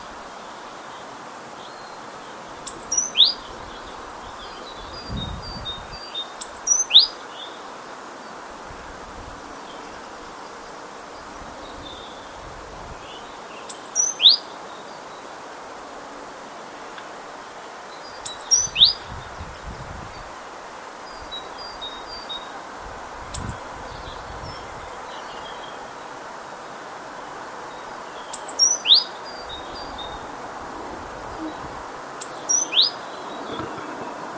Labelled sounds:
Great Tit (Parus major)
- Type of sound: call